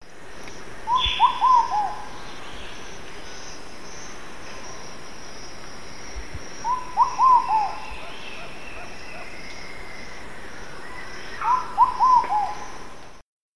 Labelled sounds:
Ruddy Pigeon (Patagioenas subvinacea)
- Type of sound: song
- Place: BDFFP, Amazonas state, Brazil
- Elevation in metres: 110